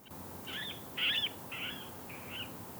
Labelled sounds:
Water Rail (Rallus aquaticus)
- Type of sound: nocturnal flight call
- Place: Arrondissement Brugge (near Brugge), West-Vlaanderen, Vlaams Gewest, Belgium
- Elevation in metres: 10
- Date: 2024-03-22 02:30